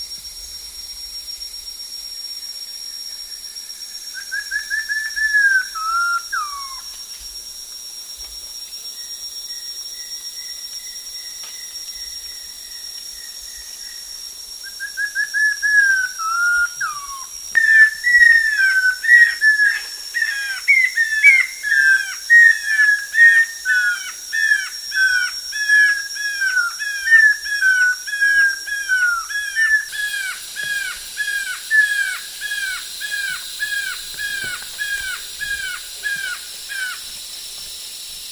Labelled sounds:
Black-throated Wren-Babbler (Turdinus atrigularis)